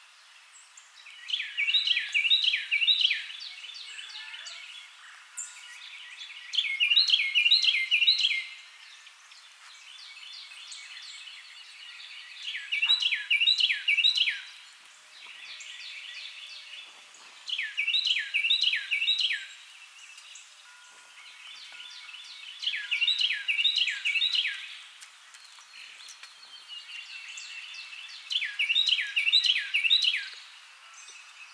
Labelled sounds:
Carolina Wren (Thryothorus ludovicianus)
- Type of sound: song
- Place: Hendrix Habitat - Fairview, Williamson County, Tennessee, United States
- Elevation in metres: 260
- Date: 2020-03-27 10:00